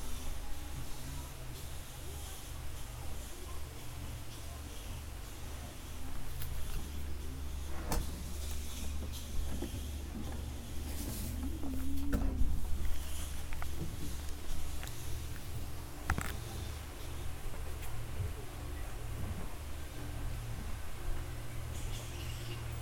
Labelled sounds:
Pied Imperial Pigeon (Ducula bicolor)
- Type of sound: call